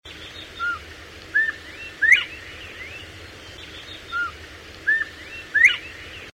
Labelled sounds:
Northern Bobwhite (Colinus virginianus)
- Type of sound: song
- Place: Lexington, MO, United States
- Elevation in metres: 250
- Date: 2006-05-23 7:00